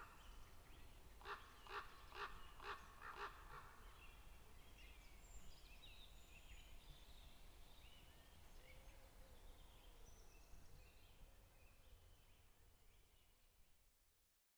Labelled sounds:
Northern Raven (Corvus corax)